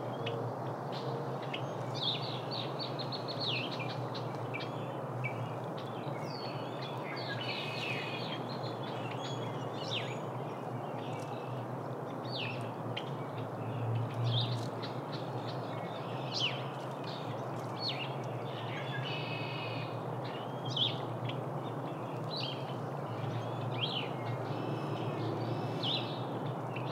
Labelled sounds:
Plumbeous Vireo (Vireo plumbeus)
- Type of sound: song